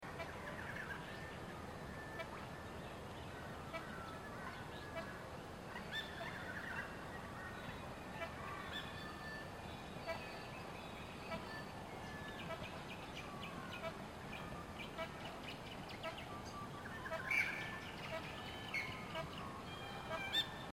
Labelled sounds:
Magpie Goose (Anseranas semipalmata)
- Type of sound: call
- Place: Tweed Heads South, New South Wales, Australia
- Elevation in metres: 0
- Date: 2015-06-30 08:00
- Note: Several birds roosting in paperbark trees on an island in a lake